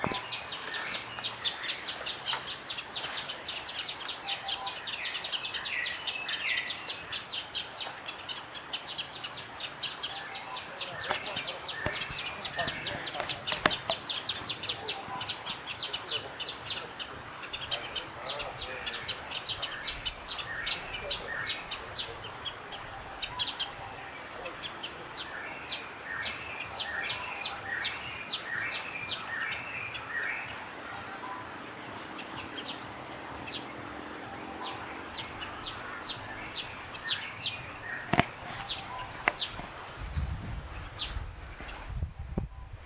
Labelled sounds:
Tacazze Sunbird (Nectarinia tacazze)
- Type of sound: call
- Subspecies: jacksoni
- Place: Naro Maro River Lodge, Kenya
- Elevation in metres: 2155
- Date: 2023-04-07 17:30